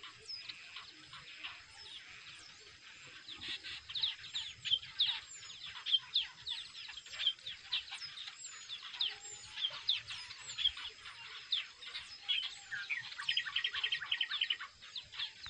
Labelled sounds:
Lesser Swamp Warbler (Acrocephalus gracilirostris)